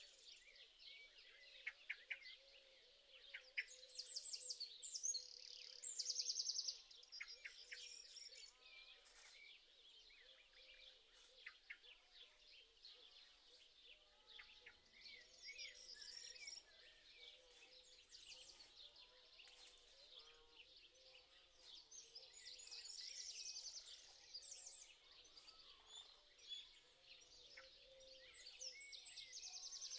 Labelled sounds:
Common Blackbird (Turdus merula)